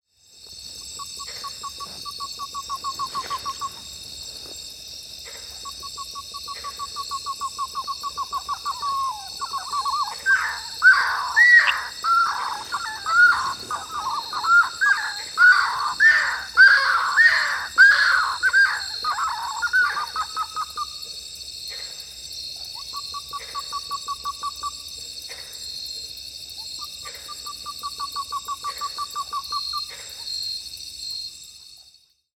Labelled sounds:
Pale-vented Bush-hen (Amaurornis moluccana)
- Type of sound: song
- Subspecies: ruficrissa
- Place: Kuranda, Mareeba Shire, Queensland, Australia
- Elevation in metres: 460
- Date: 2022-02-09 19:30